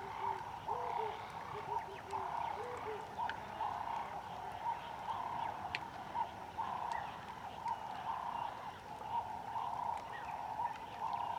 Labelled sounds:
Ring-necked Dove (Streptopelia capicola)
- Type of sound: song